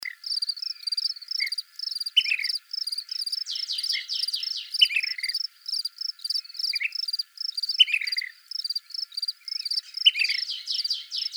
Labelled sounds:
Ash-throated Flycatcher (Myiarchus cinerascens)
- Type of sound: dawn song
- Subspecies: cinerascens
- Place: Portal, Arizona, United States
- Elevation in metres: 1400
- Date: 2011-06-24 04:49